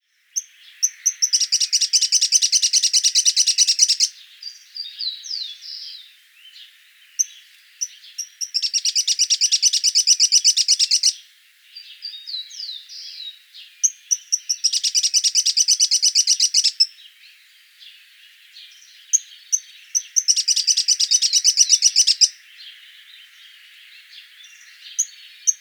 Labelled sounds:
Plain-mantled Tit-Spinetail (Leptasthenura aegithaloides)
- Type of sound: alarm call, call, territory call
- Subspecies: aegithaloides
- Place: Plaza Panama, Vitacura, Santiago, Región Metropolitana, Chile
- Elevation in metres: 750
- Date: 2015-12-19 06:00